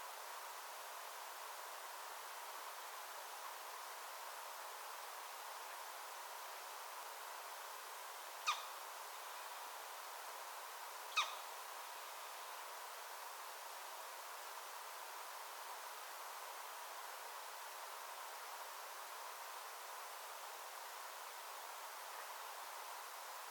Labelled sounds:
Boreal Owl (Aegolius funereus)
- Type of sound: nocturnal flight call